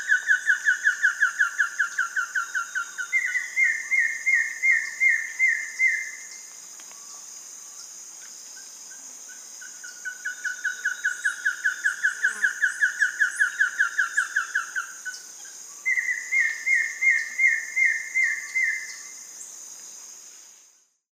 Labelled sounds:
Buff-throated Woodcreeper (Xiphorhynchus guttatus)
- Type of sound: song